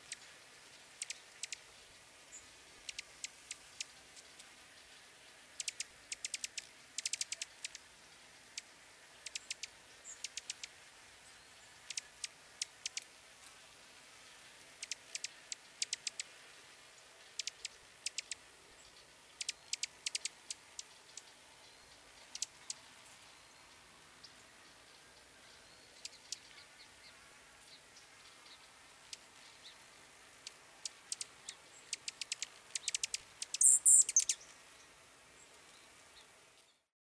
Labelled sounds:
Allen's Hummingbird (Selasphorus sasin)
- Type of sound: flight call